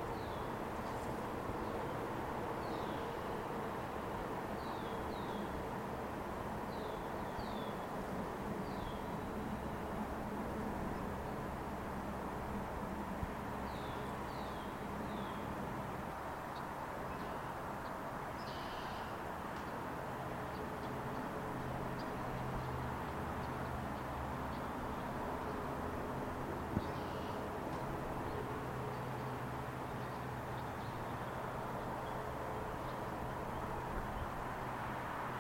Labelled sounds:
Red-winged Blackbird (Agelaius phoeniceus)